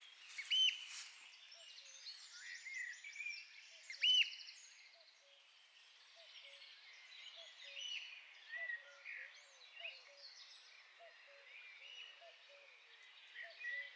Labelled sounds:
Eurasian Oystercatcher (Haematopus ostralegus)
- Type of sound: call
- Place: Condé-sur-l'Escaut, Nord, Nord-Pas-de-Calais Picardie, France
- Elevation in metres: 10
- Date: 2016-05-17 07:00